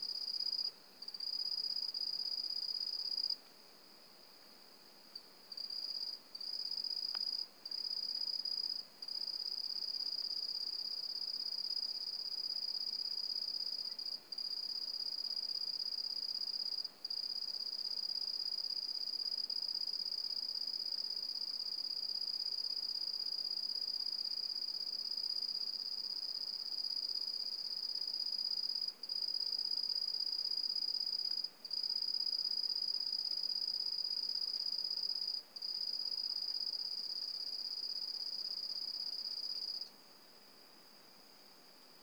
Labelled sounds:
Gymnogryllus leucostictus
- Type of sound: calling song